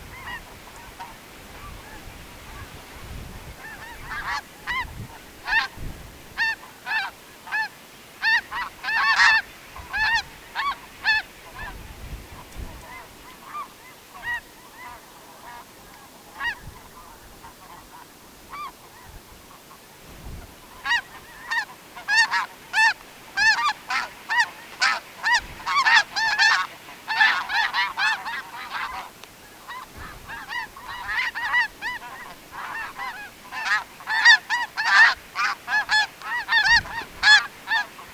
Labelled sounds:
Snow Goose (Anser caerulescens)